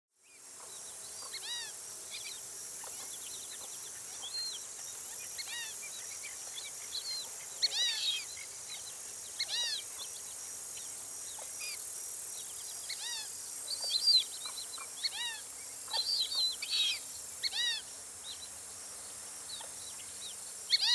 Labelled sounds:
Fulvous Whistling Duck (Dendrocygna bicolor)
- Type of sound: flight call
- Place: T. M. Goodwin Waterfowl Management Area, Brevard County, Florida, United States
- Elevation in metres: 10
- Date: 2015-07-29 08:06
- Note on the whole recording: eight in flight high overhead over marsh